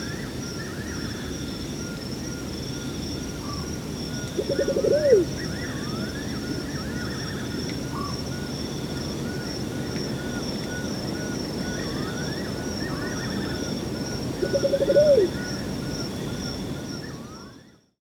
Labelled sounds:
Southern White-faced Owl (Ptilopsis granti)
- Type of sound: song